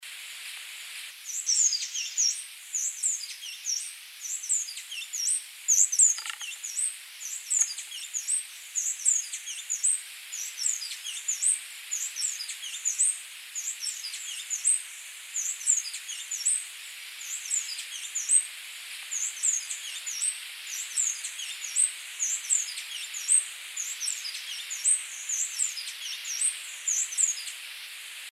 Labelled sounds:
Streak-throated Hermit (Phaethornis rupurumii)
- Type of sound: song
- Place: Igarapé do Franquinho, Ilha do Bailique, Arquipélago do Bailique, Macapá, Amapá, Brazil
- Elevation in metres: 10
- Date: 1996-11-16 10:30
- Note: DCB 124-3A, another male at same lek